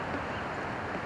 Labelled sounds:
Common Ringed Plover (Charadrius hiaticula)
- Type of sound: nocturnal flight call
- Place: Cost ar Reun, Ouessant, Finistère, Bretagne, France
- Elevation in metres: 20
- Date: 2019-09-22 02:00